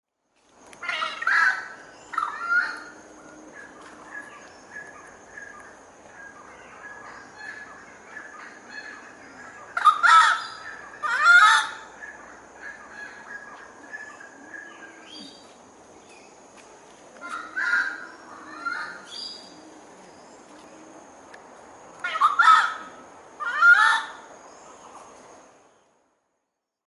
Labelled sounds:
Orange-footed Scrubfowl (Megapodius reinwardt)
- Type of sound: alarm call
- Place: Cairns, Queensland, Australia
- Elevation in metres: 5
- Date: 2015-09-16 14:30
- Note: Bird stating territorial claim against intruder